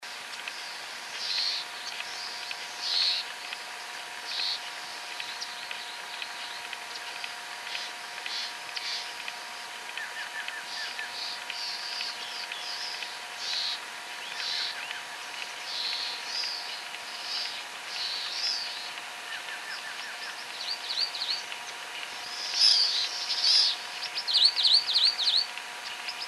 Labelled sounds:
Rufous-crowned Greenlet (Hylophilus poicilotis)
- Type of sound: call, song
- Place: Parque Estadual de Campos do Jordão, Campos do Jordão, São Paulo, Brazil
- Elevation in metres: 1880
- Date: 1991-08-04 9:00
- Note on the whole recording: Fita K7 01-42